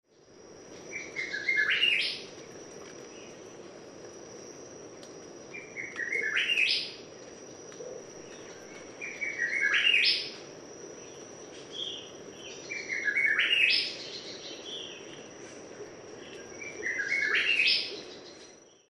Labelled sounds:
Fiji Whistler (Pachycephala vitiensis)
- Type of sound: song
- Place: Vidawa Rainforest Hike, Vidawa, Taveuni, Fiji
- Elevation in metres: 600
- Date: 2012-06-18 08:57